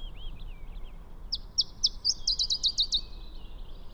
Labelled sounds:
Iberian Chiffchaff (Phylloscopus ibericus)
- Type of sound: song
- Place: Arrondissement de Verviers (near Theux), Liège, Région Wallonne, Belgium
- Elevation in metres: 220
- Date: 2023-05-15 10:00